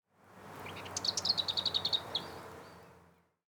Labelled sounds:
Lesser Whitethroat (Curruca curruca)
- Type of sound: song
- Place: Pink Restaurant, Siah Bisheh, Mazandaran Province, Iran
- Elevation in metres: 2200
- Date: 2022-04-18 10:55
- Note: High-pass filtered. zf8 + smart mini pluggy em272